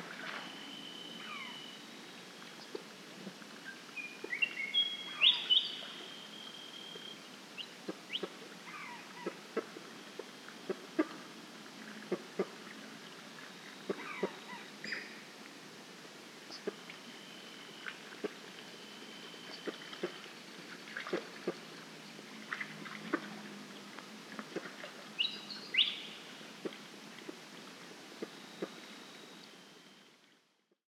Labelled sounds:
Black-tailed Nativehen (Tribonyx ventralis)
- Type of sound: call